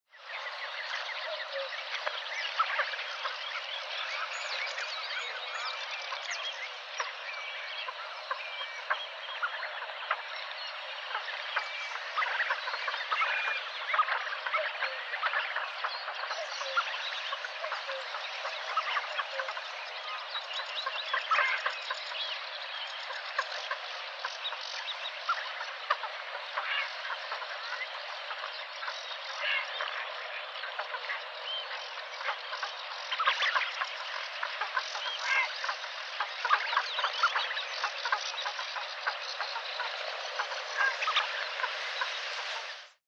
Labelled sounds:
Tufted Duck (Aythya fuligula)